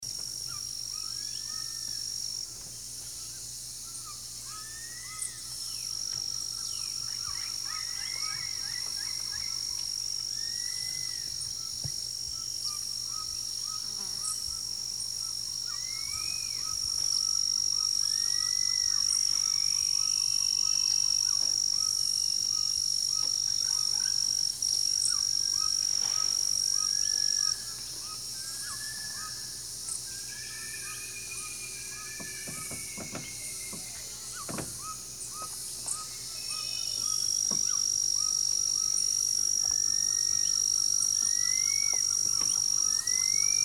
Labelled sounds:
Purple-throated Cotinga (Porphyrolaema porphyrolaema)
- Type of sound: song
- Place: Sacha Lodge, Sucumbios, Ecuador
- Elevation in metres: 250
- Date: 2006-08-03 08:30
- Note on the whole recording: Natural vocalizations from an unseen bird (while being recorded voice identifeid by Oscar Tupay) near Ceiba that houses the wooden platform. A male and female were seen in the Ceiba around the same time